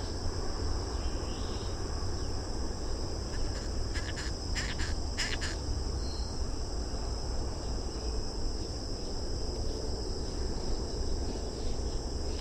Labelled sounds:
Band-backed Wren (Campylorhynchus zonatus)
- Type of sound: song